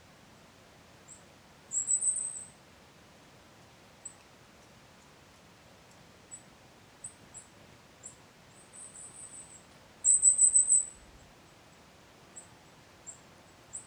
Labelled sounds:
Goldcrest (Regulus regulus)
- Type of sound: call